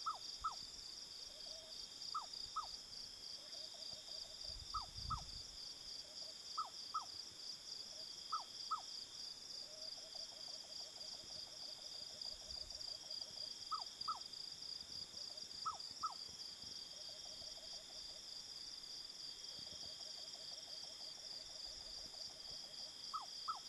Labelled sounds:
Nubian Nightjar (Caprimulgus nubicus)
- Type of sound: song